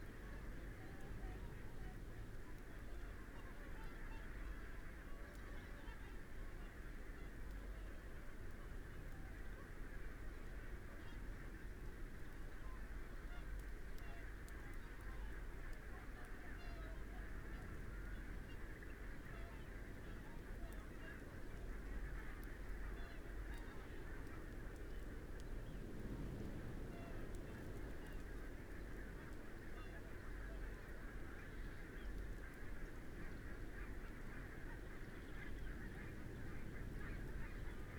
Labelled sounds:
Barnacle Goose (Branta leucopsis)